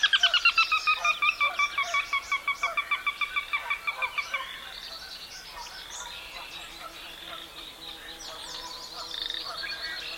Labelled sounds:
Sora (Porzana carolina)